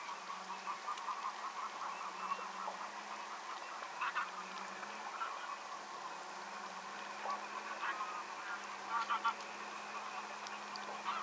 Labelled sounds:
Tundra Bean Goose (Anser serrirostris)